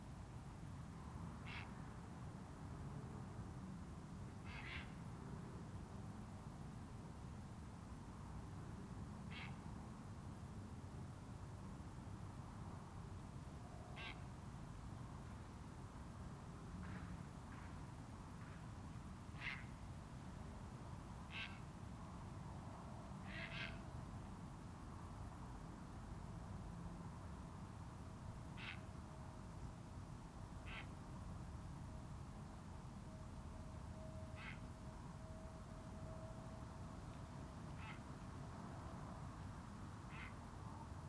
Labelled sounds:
Purple Heron (Ardea purpurea)
- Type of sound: nocturnal flight call
- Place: Bondues, Nord, Hauts-de-France, France
- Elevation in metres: 20
- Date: 2023-09-03 23:00